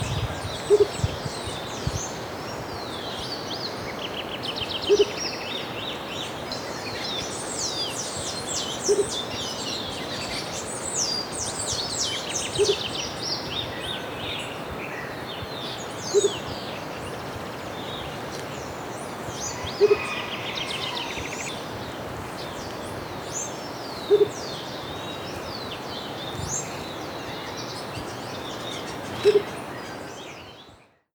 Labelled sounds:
Andean Motmot (Momotus aequatorialis)
- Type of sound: song
- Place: Ukuku Rural Lodge, Juntas, Ibague, Tolima, Colombia @ (4.5585, -75.3275), Colombia
- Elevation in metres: 1900
- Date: 2020-07-14 08:00